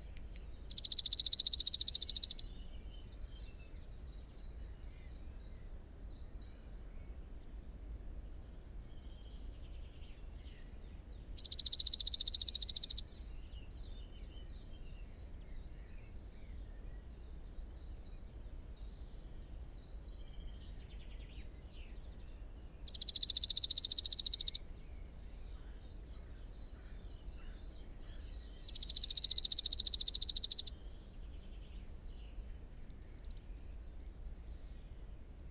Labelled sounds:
Cirl Bunting (Emberiza cirlus)
- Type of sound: song